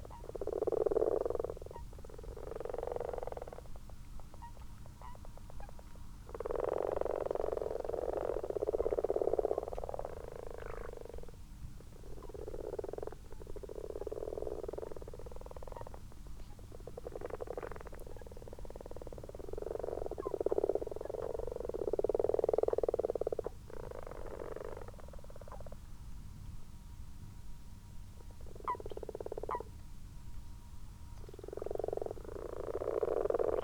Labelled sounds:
Common Frog (Rana temporaria)
- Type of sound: advertisement call